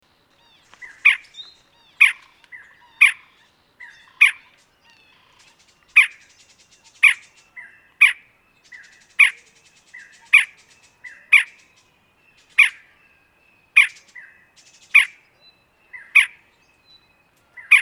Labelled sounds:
Black-throated Barbet (Tricholaema melanocephala)
- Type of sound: call
- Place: Dawa River, Ethiopia
- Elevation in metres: 750
- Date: 2015-01-05 07:00